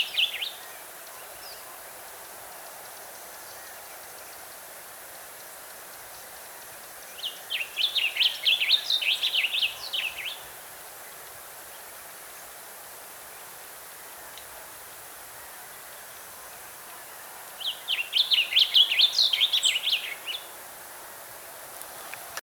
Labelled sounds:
Blue Grosbeak (Passerina caerulea)
- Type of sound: song